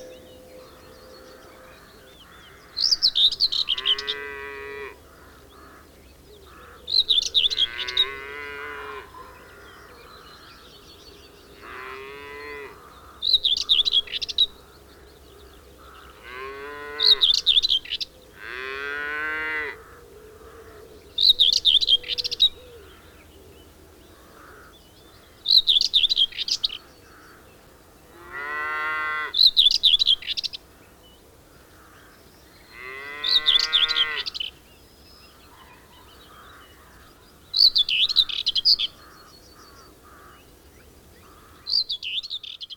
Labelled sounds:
Common Whitethroat (Curruca communis)
- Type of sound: song